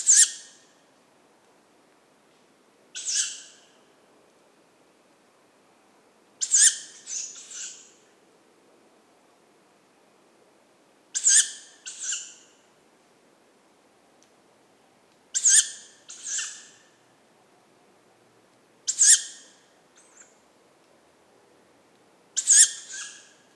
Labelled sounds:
Tawny Owl (Strix aluco)
- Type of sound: begging call